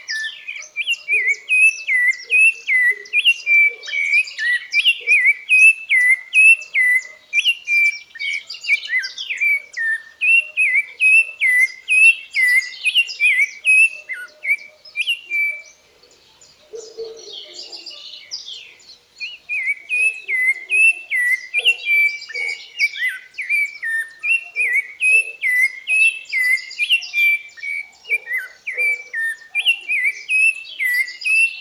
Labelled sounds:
Rufous-bellied Thrush (Turdus rufiventris)
- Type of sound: song